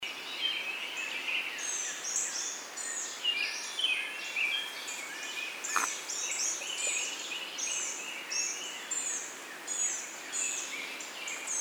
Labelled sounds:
Blue-grey Gnatcatcher (Polioptila caerulea)
- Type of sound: call
- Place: W Lancaster, Lancaster Co., Pennsylvania, United States
- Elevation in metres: 90
- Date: 2013-05-22 09:30
- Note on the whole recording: Natural song from a bird perched about 12m up inr canopy of deciduous second-growth woodland